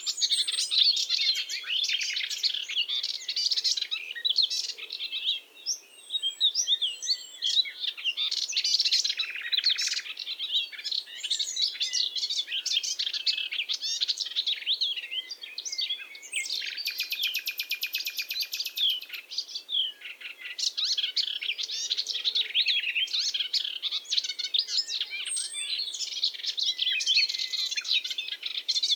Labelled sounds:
Melodious Warbler (Hippolais polyglotta)
- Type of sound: song